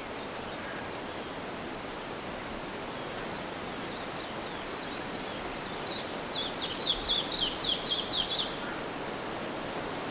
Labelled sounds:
Southern Yellow White-eye (Zosterops anderssoni)
- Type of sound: song